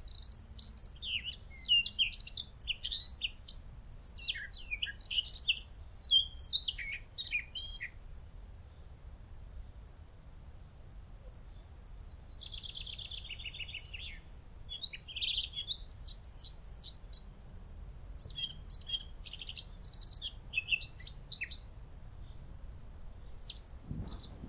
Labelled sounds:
Garden Warbler (Sylvia borin)
- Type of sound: song